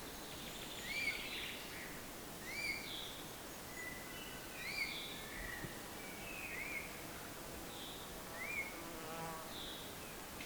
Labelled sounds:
Azores Bullfinch (Pyrrhula murina)
- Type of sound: call